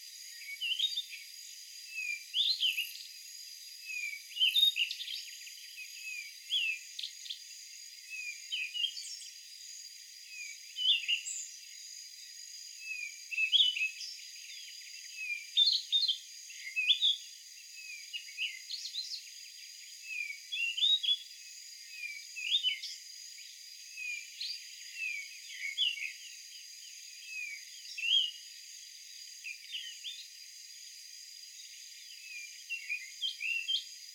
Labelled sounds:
Cape Robin-Chat (Cossypha caffra)
- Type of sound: call